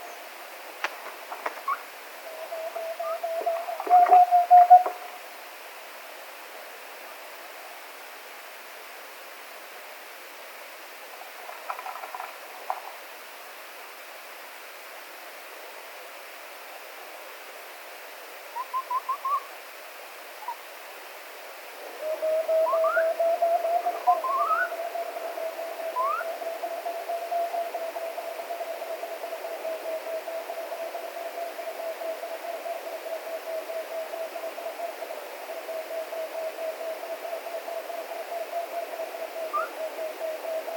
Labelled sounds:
Boreal Owl (Aegolius funereus)